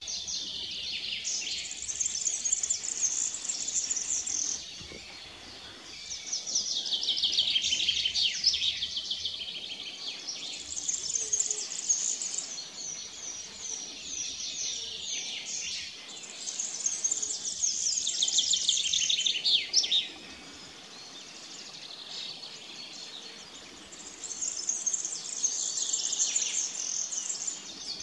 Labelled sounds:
European Serin (Serinus serinus)
- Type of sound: song
- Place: Mörbylånga Municipality, Kalmar län, Sweden
- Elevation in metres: 10
- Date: 2019-05-31 08:15